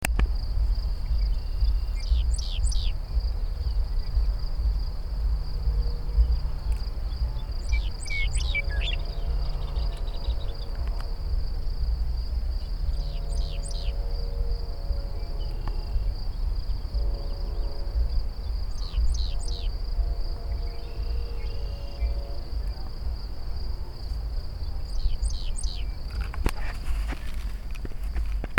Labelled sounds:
Dickcissel (Spiza americana)
- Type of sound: song
- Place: Valle de Oro National Wildlife Refuge, Bernalillo County, New Mexico, United States
- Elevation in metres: 1500
- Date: 2015-06-14 19:00
- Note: Repeated three buzzy notes of song, but spaced farther apart. Train in distance